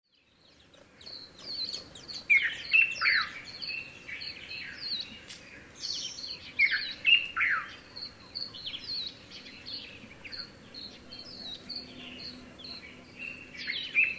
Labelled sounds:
White-spectacled Bulbul (Pycnonotus xanthopygos)
- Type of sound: song
- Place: Ayn Hamran, Dhofar, Oman
- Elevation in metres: 90
- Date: 2014-01-07 05:31
- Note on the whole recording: Bird sitting on an exposed twig, singing in the morning sun . Warm and windstill, no clouds. Recording Equipment: Telinga Pro 7 Stereo Dat Mic, Sounddevices 702